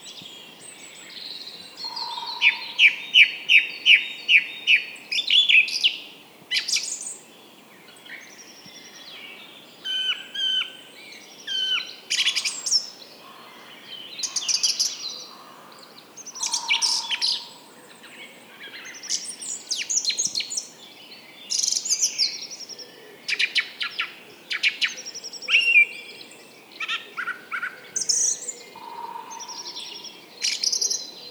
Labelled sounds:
Song Thrush (Turdus philomelos)
- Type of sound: song